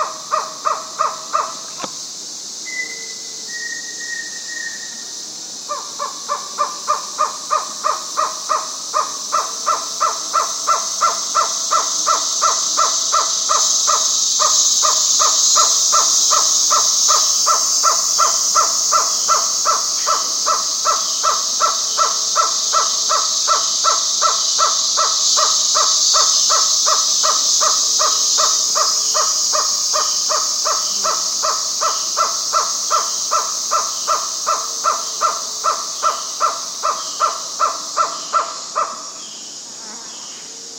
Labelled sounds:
Slaty-tailed Trogon (Trogon massena)
- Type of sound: song